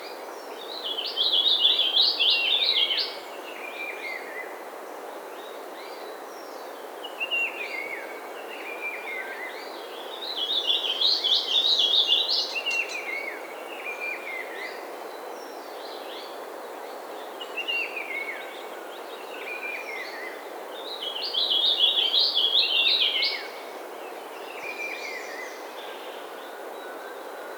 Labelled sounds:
Brown-capped Vireo (Vireo leucophrys)
- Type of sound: song
- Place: Ibagué, Tolima, Colombia
- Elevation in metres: 2100
- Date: 2020-07-21 09:30